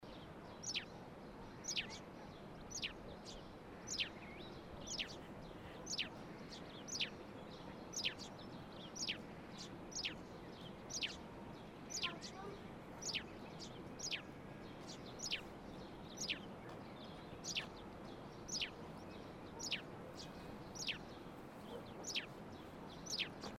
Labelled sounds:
Eurasian Tree Sparrow (Passer montanus)
- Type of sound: call
- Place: Sant Pau de Segúries, Spain
- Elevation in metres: 870